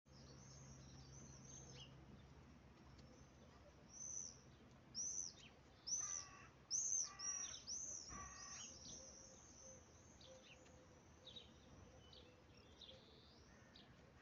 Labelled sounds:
Common Swift (Apus apus)
- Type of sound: flight call
- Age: adult
- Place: Verdun (near Chartres), Eure-et-Loir, Centre-Val de Loire, France
- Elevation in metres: 140
- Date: 2021-05-28 17:03